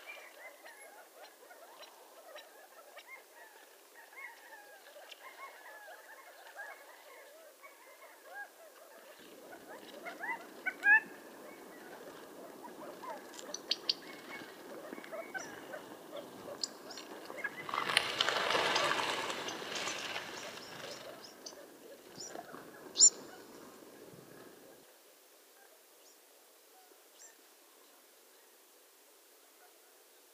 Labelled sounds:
California Quail (Callipepla californica)